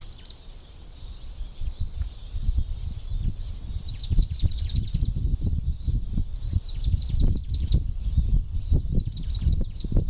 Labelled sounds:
Marsh Tit (Poecile palustris)
- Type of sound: call
- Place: Dahme-Spreewald (near Heidesee), Brandenburg, Germany
- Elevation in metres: 40
- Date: 2014-01-07 11:25